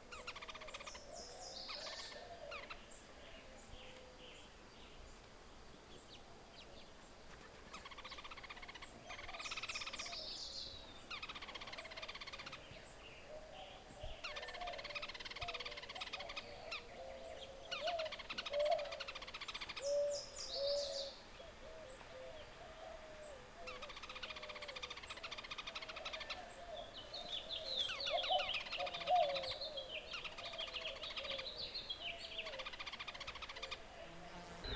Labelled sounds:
Rufous-crowned Sparrow (Aimophila ruficeps)
- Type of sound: call